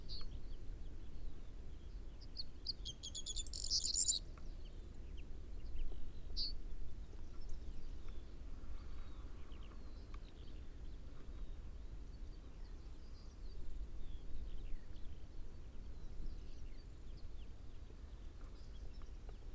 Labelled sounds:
Corn Bunting (Emberiza calandra)
- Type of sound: song
- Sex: male
- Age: adult
- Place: Ryedale District (near Helperthorpe), North Yorkshire, England, United Kingdom
- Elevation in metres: 90
- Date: 2021-03-24 07:49
- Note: Corn bunting song ... dpa 4060s in parabolic to mixpre3 ... not edited ... background noise